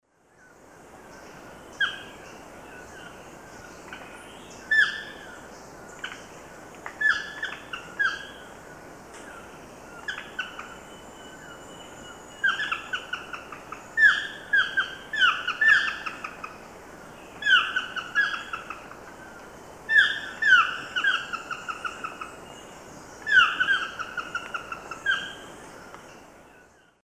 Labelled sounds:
Yellow-throated Toucan (Ramphastos ambiguus)
- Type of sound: call, song
- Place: Napo: Volcán Sumaco, Ecuador
- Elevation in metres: 1700